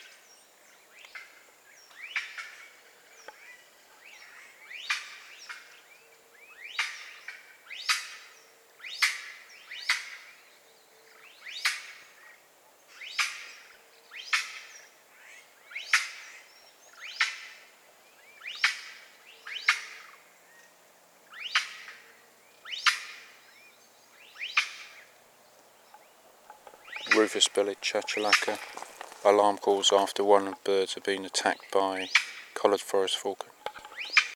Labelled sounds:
Rufous-bellied Chachalaca (Ortalis wagleri)
- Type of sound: alarm call